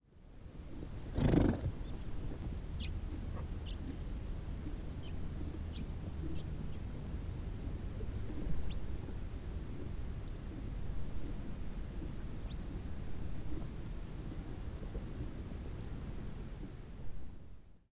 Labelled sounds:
Western Yellow Wagtail (Motacilla flava)
- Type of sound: call
- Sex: male
- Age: adult
- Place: Rathlin Island, Causeway Coast and Glens, Northern Ireland, United Kingdom
- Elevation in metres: 10
- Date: 2022-08-13 12:00
- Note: This is a recording of a male Western Yellow Wagtail [calls at 0:08. 0:12 and 0:16] whose head pattern resembled a Spanish Yellow Wagtail, M flava iberiae. Without getting into the tangled taxonomy of Yellow Wagtail, visited on the taxon by viewing the world's types of Yellow Wagtail through the lens of the phylogenetic species concept, 'Spanish Yellow Wagtail' is currently placed as a subspecies of 'White-throated Yellow Wagtail '[M cinereocapilla]; the other subspecies being nominate Ashy-headed Wagtail . Anyway, let's not get into that level of discussion! The go-to article that covers this vexed topic is the excellent paper in 2014 DUTCH BIRDING [36:295-331] entitled 'Eastern Yellow Wagtails in Europe: identification and vocalisations.' The paper's authors do not claim to be King Solomons on the subject and the paper contains numerous sonograms of all the various 'types'. On a quick check of sonograms, this bird's best vocal match would appear to be to Blue-headed Wagtail [M. flava flava] or Syke's Blue-headed Wagtail [M. flava beema]. Maybe those with more knowledge might add some to the debate over this bird? The bottom line could be that its good (but not perfect) fit in appearance to Spanish 'iberiae' is because it is actually a 'hybrid' - a conclusion hinted at because the call's sonogram resembles M. flava flava / M. flava beema more that the (Dutch Birding) sonograms for Spanish Wagtail? Other calls on the clip: grazing horse at the beginning (the wagtail was in a horse paddock) and juvenile Linnet from 0:02 until just before the seventh second